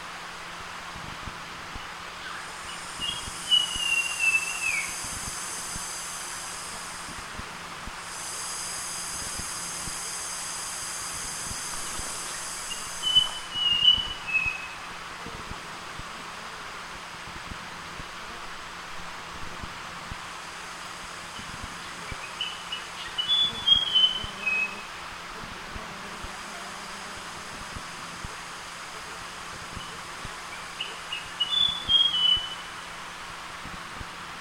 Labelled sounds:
Northern Fantail (Rhipidura rufiventris)